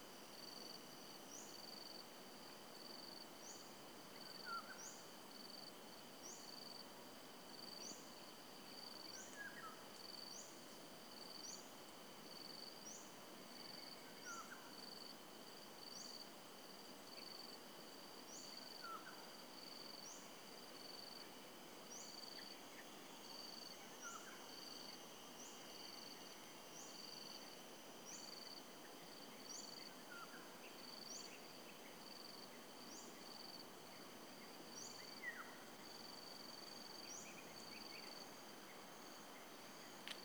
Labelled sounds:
Loxoblemmus parabolicus
- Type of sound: calling song